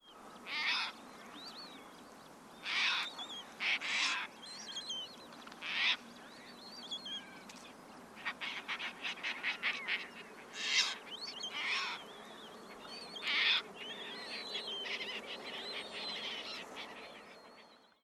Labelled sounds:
Caspian Tern (Hydroprogne caspia)
- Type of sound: begging call, call
- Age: adult, juvenile
- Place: Het Reevediep, Kampen, Overijssel, Netherlands
- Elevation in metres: 0
- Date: 2020-09-07 20:00
- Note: Around 20 birds resting and flying around